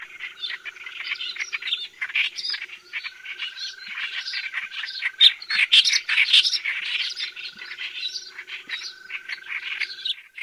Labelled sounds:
Clamorous Reed Warbler (Acrocephalus stentoreus)
- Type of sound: song
- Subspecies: brunnescens
- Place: Karaulbazar District, Bukhara Province, Uzbekistan
- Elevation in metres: 220
- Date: 2006-04-26 20:00